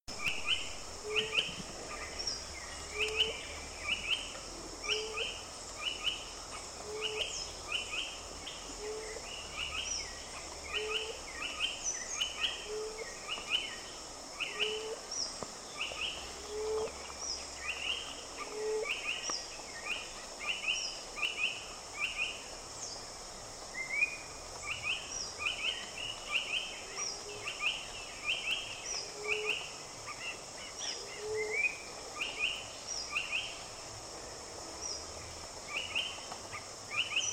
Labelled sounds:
Common Emerald Dove (Chalcophaps indica)
- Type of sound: call
- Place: Sinharaja Rain forest, Waddagala, Kalawana (near Weddagala), Ratnapura, Sabaragamuwa Province, Sri Lanka
- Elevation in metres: 340
- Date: 2017-03-23 11:30